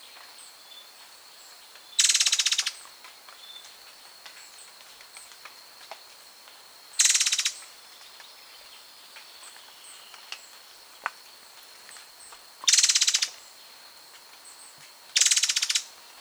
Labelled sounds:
Ferruginous Antbird (Drymophila ferruginea)
- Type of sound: call